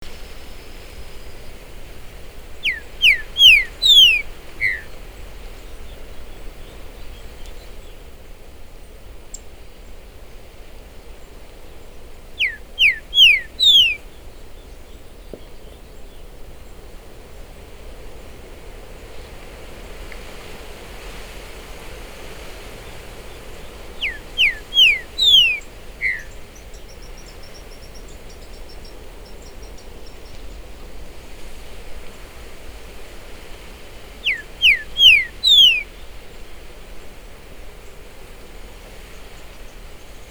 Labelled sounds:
Green-winged Saltator (Saltator similis)
- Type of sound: song
- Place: Reserva Biológica do Mato Grande - Arroio Grande, Rio Grande do Sul, Brazil
- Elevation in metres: 10
- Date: 2014-10-22 09:30